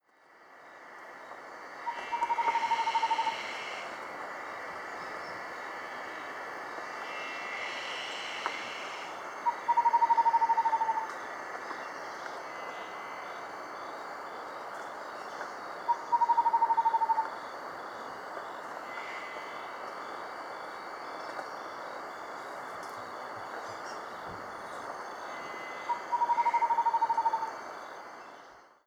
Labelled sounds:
Grey-hooded Babbler (Cyanoderma bicolor)
- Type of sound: song
- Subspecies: bicolor
- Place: Borneo Highlands Resort, Sarawak, Malaysia
- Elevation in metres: 950
- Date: 2018-06-28 08:35